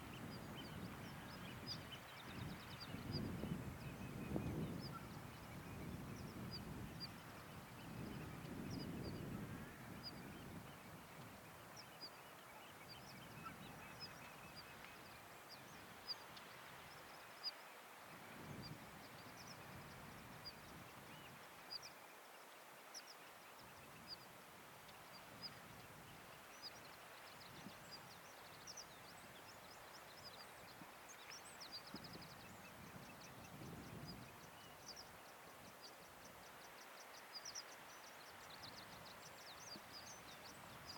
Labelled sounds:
Northern Wheatear (Oenanthe oenanthe)
- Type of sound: alarm call